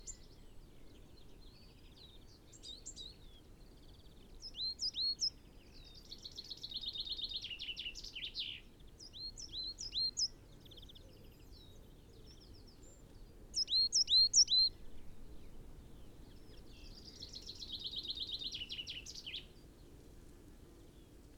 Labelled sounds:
Coal Tit (Periparus ater)
- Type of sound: call, song
- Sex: male
- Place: Ryedale District (near Helperthorpe), North Yorkshire, England, United Kingdom
- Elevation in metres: 80
- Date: 2014-05-04 08:36
- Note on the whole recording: Coal tit call and song ... not filtered ... parabolic